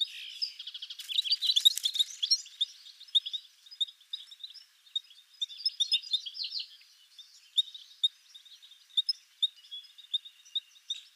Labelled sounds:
Lawrence's Goldfinch (Spinus lawrencei)